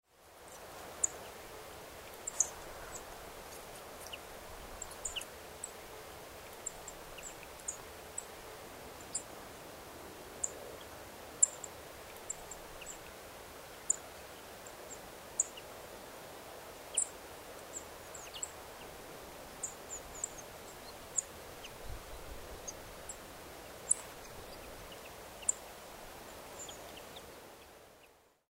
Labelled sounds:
Song Thrush (Turdus philomelos)
- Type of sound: flight call
- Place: Zeereep k34, Meijendel, Wassenaar, ZH, Netherlands
- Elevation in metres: 15
- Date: 2011-10-11 08:25
- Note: Migrating birds. Filtered and amplified. [52.130, 4.309]